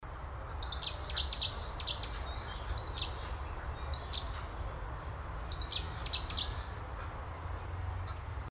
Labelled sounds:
Cetti's Warbler (Cettia cetti)
- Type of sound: call
- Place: Córdoba, Córdoba, Andalucía, Spain
- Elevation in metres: 100
- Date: 2017-12-30
- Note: Audio grabado en dormidero urbano, en el Río Guadalquivir, a su paso por la ciudad de Córdoba